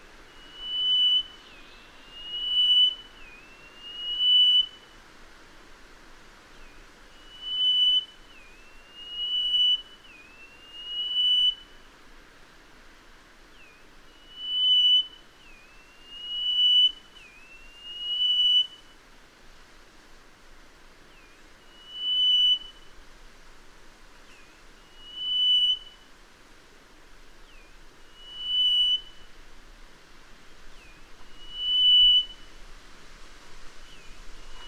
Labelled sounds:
Crossley's Vanga (Mystacornis crossleyi)
- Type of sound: song